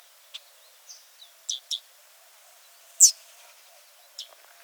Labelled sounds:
Red-winged Blackbird (Agelaius phoeniceus)
- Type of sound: call, flight call
- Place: Topolobampo, Ahome, Sinaloa, Mexico
- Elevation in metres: 40
- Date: 2020-04-20 07:30